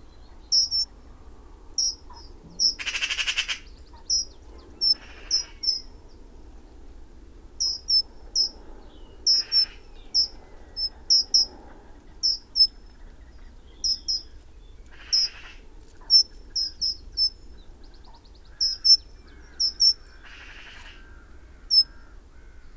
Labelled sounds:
Dunnock (Prunella modularis)
- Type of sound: call